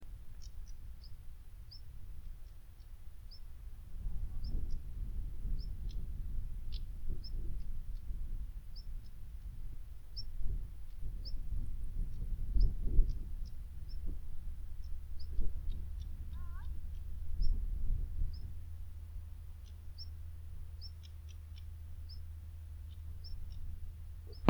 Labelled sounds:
European Stonechat (Saxicola rubicola)
- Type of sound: begging call, call
- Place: Cabras, Provincia di Oristano, Sardegna, Italy
- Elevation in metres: 10
- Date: 2016-06-29 16:00
- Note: Adult male with a few days old chick calling